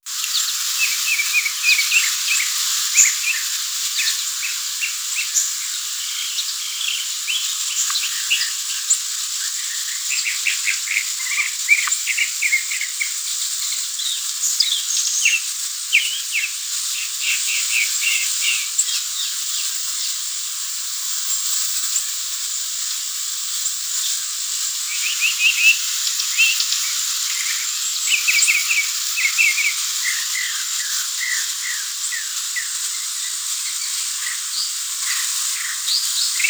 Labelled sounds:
Northern Mockingbird (Mimus polyglottos)
- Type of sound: mimicry/imitation, song
- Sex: male
- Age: adult
- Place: Watkins Lake State Park, Norvell Township, Jackson County, Michigan, United States
- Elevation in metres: 300
- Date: 2021-10-14 12:19